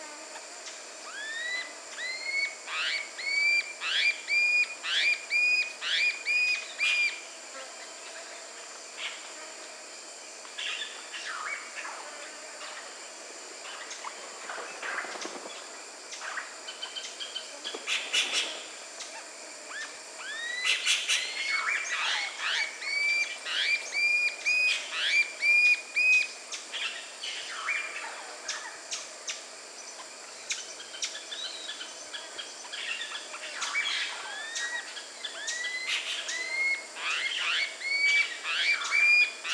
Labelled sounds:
Purplish Jacamar (Galbula chalcothorax)
- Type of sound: song
- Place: Reserva Natural Palmarí, Rio Javarí, AM, Brazil
- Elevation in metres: 80
- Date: 2020-10-09 14:00